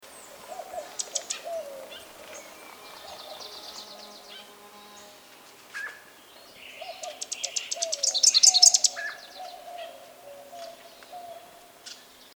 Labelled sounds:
Rufous-capped Warbler (Basileuterus rufifrons)
- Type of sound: call
- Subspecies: dugesi
- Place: Reserva Ecológica Sierra de San Juan--La Noria, Nayarit, Mexico
- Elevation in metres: 1600
- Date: 2015-04-10 08:14